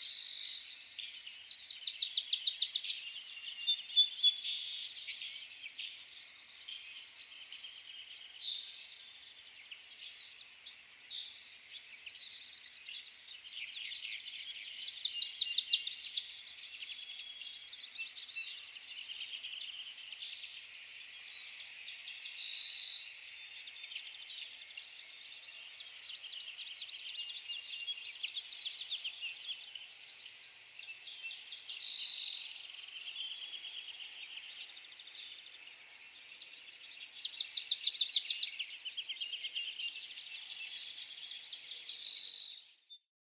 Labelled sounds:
Wilson's Warbler (Cardellina pusilla)
- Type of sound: song